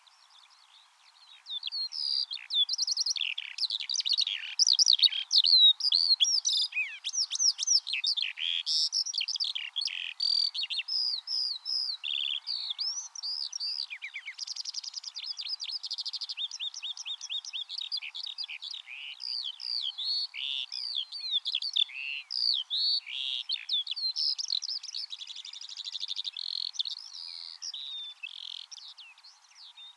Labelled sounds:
Eurasian Skylark (Alauda arvensis)
- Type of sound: song
- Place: Réserve du GONm (near Saint-Sylvain), Calvados, Normandy, France
- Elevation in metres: 60
- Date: 2024-04-12 19:37